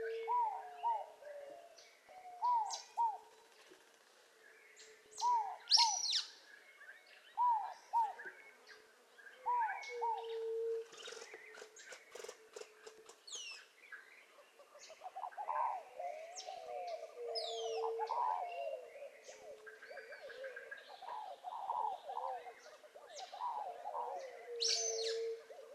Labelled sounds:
Inca Dove (Columbina inca)